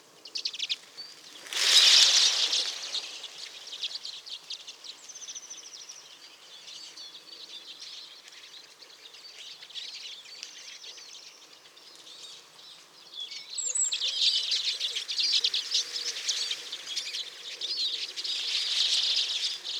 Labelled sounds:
Lesser Redpoll (Acanthis cabaret)
- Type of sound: call, flight call
- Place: Arbonne-la-Forêt, Seine-et-Marne, Île-de-France, France
- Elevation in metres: 80
- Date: 2021-01-31 08:00